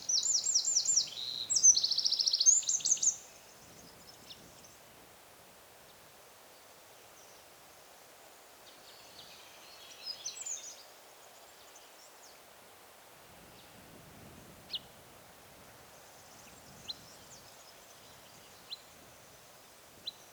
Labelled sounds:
Eurasian Wren (Troglodytes troglodytes)
- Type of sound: song